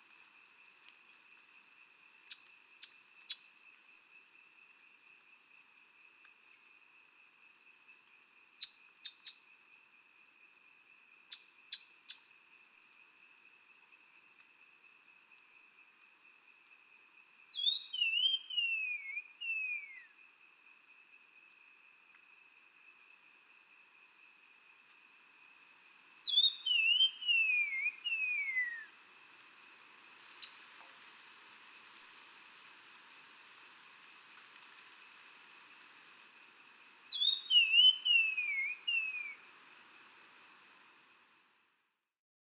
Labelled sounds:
Red-and-black Grosbeak (Periporphyrus erythromelas)